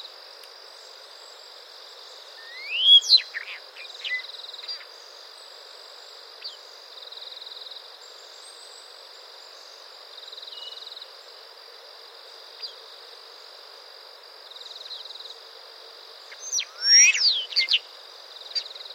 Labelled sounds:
Apo Myna (Goodfellowia miranda)
- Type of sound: call